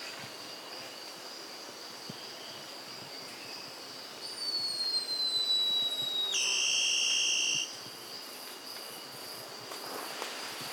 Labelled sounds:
Sharpbill (Oxyruncus cristatus)
- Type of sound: song